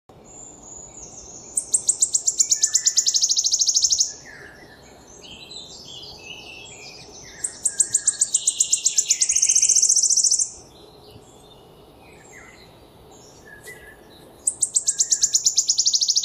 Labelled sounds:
Wood Warbler (Phylloscopus sibilatrix)
- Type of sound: song
- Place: Dahme-Spreewald (near Heidesee), Brandenburg, Germany
- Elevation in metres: 60
- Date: 2015-06-08 05:20